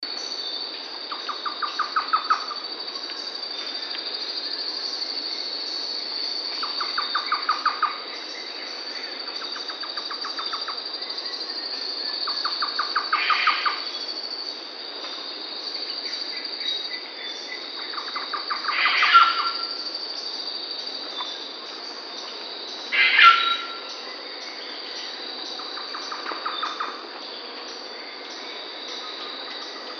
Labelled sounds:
Orange-breasted Trogon (Harpactes oreskios)
- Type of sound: song
- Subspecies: dulitensis
- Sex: male
- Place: Bakalalan to Mt Murud trail, Sarawak, Malaysia
- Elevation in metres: 1150
- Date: 2014-04-13 08:35
- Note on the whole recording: Response of XC207813 to playback. Same bird as XC207814, XC207815, XC207816